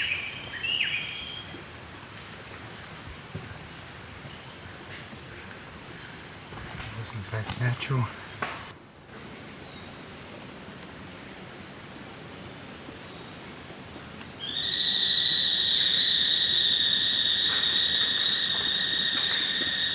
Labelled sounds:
Santa Marta Tapaculo (Scytalopus sanctaemartae)
- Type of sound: song